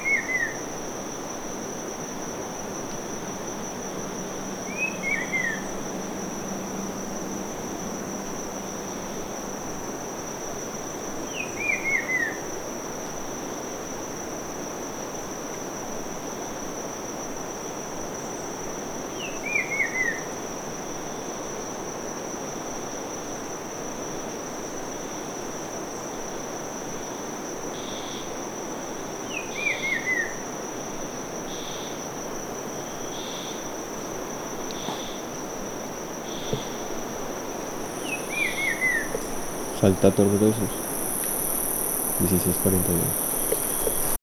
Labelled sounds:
Slate-colored Grosbeak (Saltator grossus)
- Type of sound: song